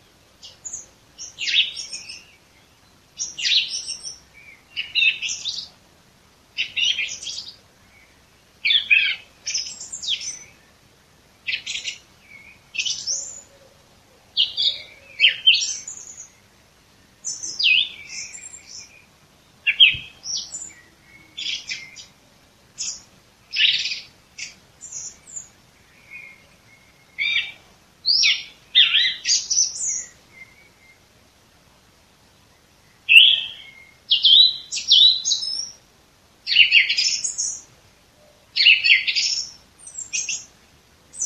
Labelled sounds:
Song Thrush (Turdus philomelos)